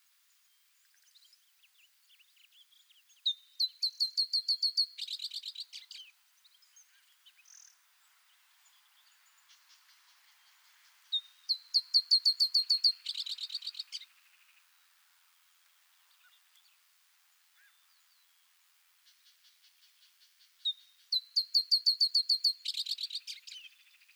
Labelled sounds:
Abert's Towhee (Melozone aberti)
- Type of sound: song